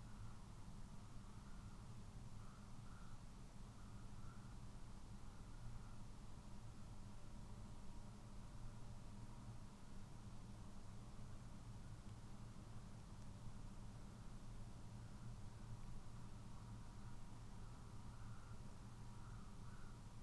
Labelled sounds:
Tawny Owl (Strix aluco)
- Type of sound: call